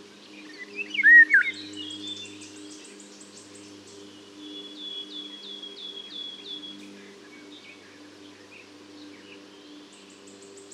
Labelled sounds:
Eurasian Golden Oriole (Oriolus oriolus)
- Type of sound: song